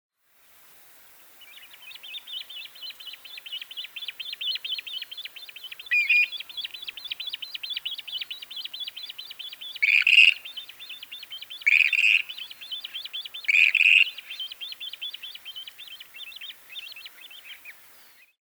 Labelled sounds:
Western Grebe (Aechmophorus occidentalis)
- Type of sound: begging call, call, song
- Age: adult, juvenile
- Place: Otay Lakes, San Diego Co., California, United States
- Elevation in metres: 140
- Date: 2020-08-07 06:18
- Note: adult song and juvenile begging calls